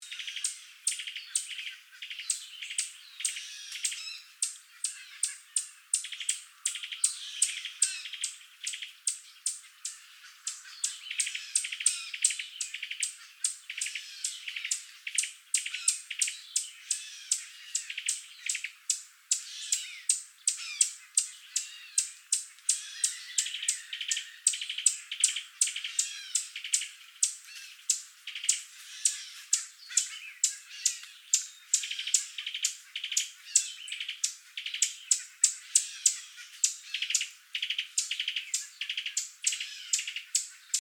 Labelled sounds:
Ovenbird (Seiurus aurocapilla)
- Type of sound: call
- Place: Cayo Coco, Ciego de Avila, Cuba
- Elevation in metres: 10
- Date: 2014-12-24 07:00
- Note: Recorded at Cuevo de Jabal, Cayo Coco, in forest. Bird not seen, identity from our guide Paulino and then confirmed by listening to other xeno-canto recordings. Bird on forest floor, fairly light under storey, lots of leaf litter. Cuban Tody can also be heard (same bird as from XXXXX). Recording filtered to remove very high and low frequency background noise (primarily sea and wind noise)